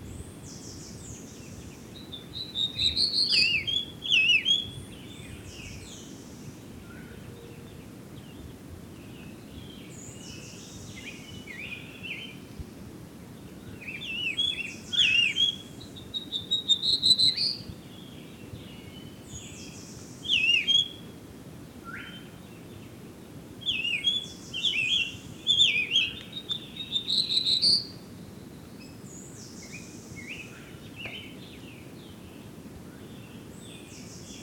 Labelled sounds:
Plumbeous-backed Thrush (Turdus reevei)
- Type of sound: song